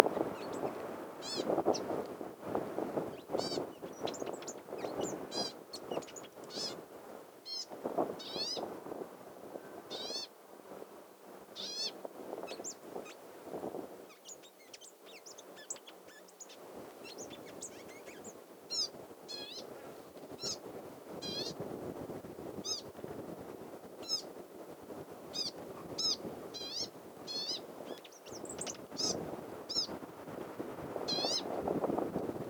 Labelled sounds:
Nile Valley Sunbird (Hedydipna metallica)
- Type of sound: call
- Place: Hayla, Dhofar Governorate, Oman
- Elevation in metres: 460
- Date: 2021-11-10 11:30